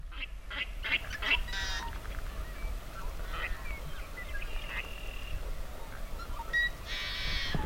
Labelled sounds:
White-faced Ibis (Plegadis chihi)
- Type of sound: call
- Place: Cattail marsh Route 8, Fort Belknap Res, Blaine County, Montana, United States
- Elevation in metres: 800
- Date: 2016-05-05 14:17